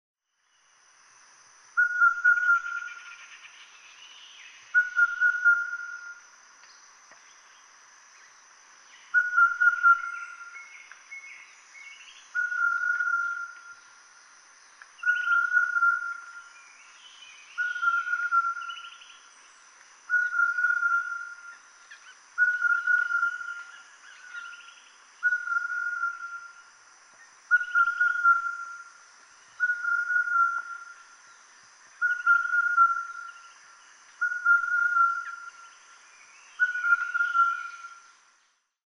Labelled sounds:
Indian Cuckoo (Cuculus micropterus)
- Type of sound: song
- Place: Deremakot forest reserve, Sabah, Borneo, Malaysia
- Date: 2017-02-09 09:00